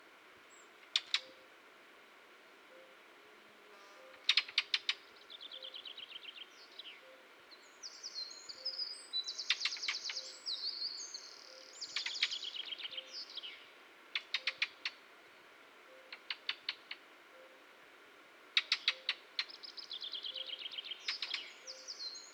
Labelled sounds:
Ring Ouzel (Turdus torquatus)
- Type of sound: "touk", call
- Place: La Giettaz, Savoie, Auvergne-Rhône-Alpes, France
- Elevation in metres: 1700
- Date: 2020-06-14 07:30